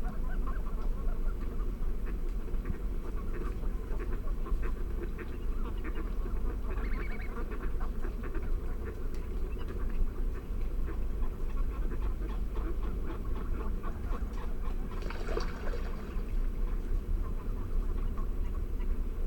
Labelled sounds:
Greylag Goose (Anser anser)
- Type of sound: call